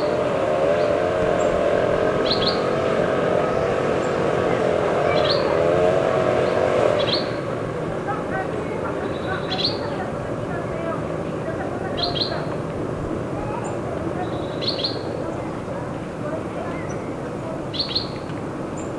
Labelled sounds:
Yellow-throated Euphonia (Euphonia hirundinacea)
- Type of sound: call